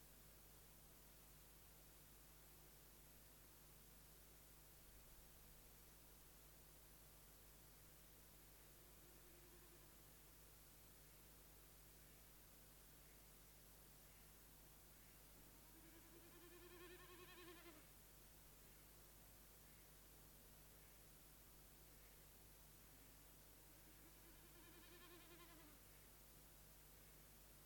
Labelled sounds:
Common Snipe (Gallinago gallinago)
- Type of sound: drumming